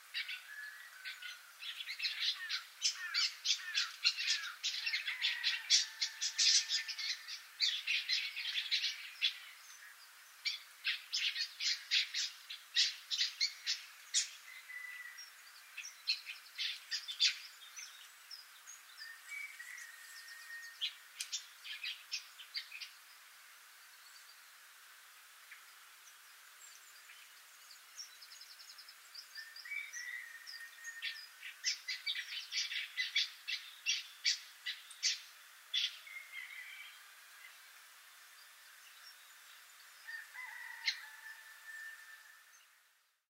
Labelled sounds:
Eurasian Reed Warbler (Acrocephalus scirpaceus)
- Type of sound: Subsong